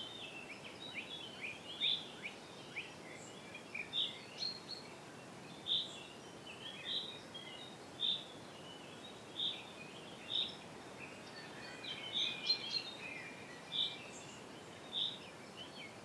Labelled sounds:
Common Chaffinch (Fringilla coelebs)
- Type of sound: call